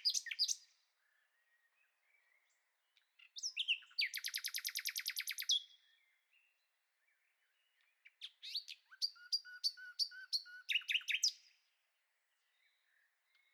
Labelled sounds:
Common Nightingale (Luscinia megarhynchos)
- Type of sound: song